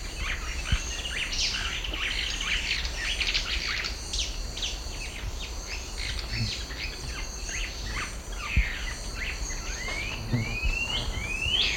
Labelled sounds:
Cinereous Antshrike (Thamnomanes caesius)
- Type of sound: song